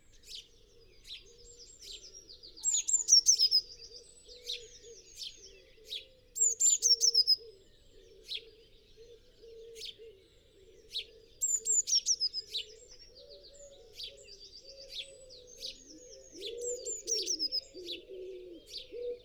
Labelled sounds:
Eurasian Blue Tit (Cyanistes caeruleus)
- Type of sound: call